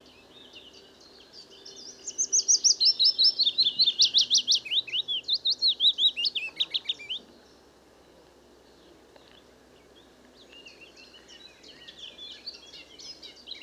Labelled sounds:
Willow Warbler (Phylloscopus trochilus)
- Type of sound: song
- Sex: male
- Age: adult
- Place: RSPB Ham Wall, Somerset, England, United Kingdom
- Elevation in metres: 0
- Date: 2023-05-17 13:20
- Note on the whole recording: Normalised to -3db